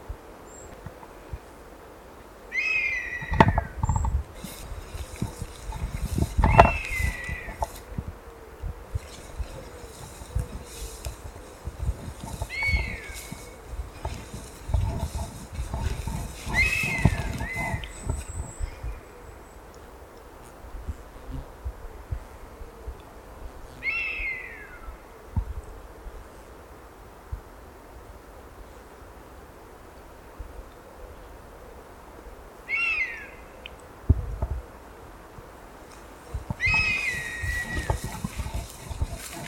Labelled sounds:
European Honey Buzzard (Pernis apivorus)
- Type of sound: alarm call
- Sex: female, male
- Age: adult
- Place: Great Britain, North Yorkshire, England, United Kingdom
- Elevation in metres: 240
- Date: 2020-07-29 11:00
- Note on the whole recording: Alarms calls thought to involve both adults - North Yorkshire forest